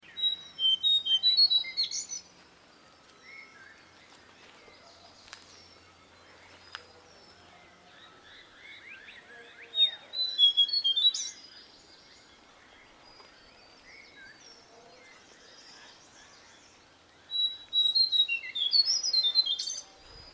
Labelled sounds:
Lesser Shortwing (Brachypteryx leucophris)
- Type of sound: call, song
- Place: Pangolakha WLS, East Sikkim, Sikkim, India
- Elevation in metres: 2500
- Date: 2019-04-30 06:36